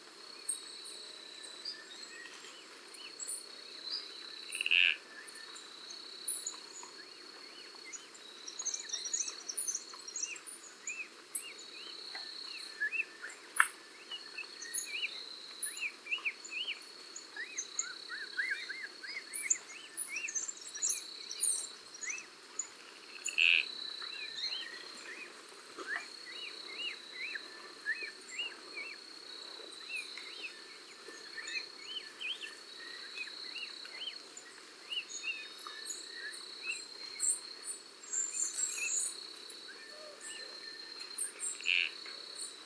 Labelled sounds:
Chestnut-crested Cotinga (Ampelion rufaxilla)